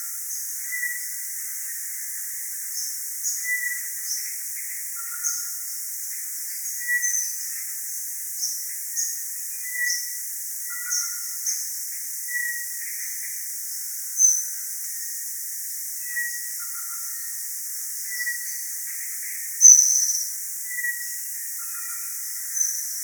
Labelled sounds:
Dark Batis (Batis crypta)
- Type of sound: call